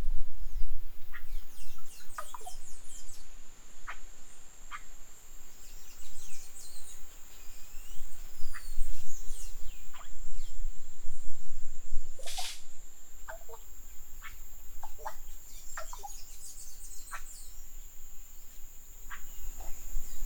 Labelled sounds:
Chestnut-headed Oropendola (Psarocolius wagleri)
- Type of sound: song